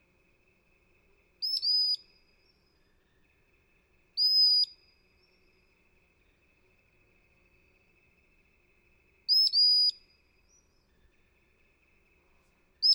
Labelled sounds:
Common Sandpiper (Actitis hypoleucos)
- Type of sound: alarm call